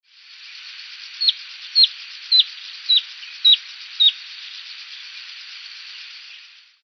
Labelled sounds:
Freckle-breasted Thornbird (Phacellodomus striaticollis)
- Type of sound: song
- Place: Otamendi, Campana, Buenos Aires, Argentina
- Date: 2001-11-21